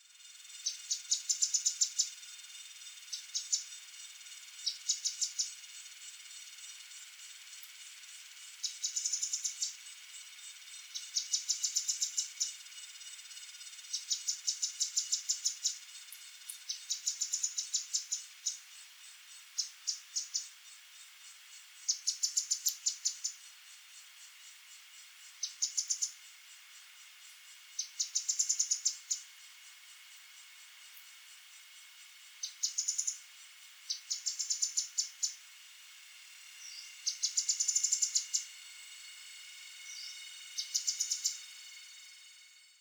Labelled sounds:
Grey-headed Canary-flycatcher (Culicicapa ceylonensis)
- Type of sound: call
- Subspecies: calochrysea
- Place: Tad Fane, Paksong KM38, Champasak, Laos
- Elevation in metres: 950
- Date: 2021-03-19 17:30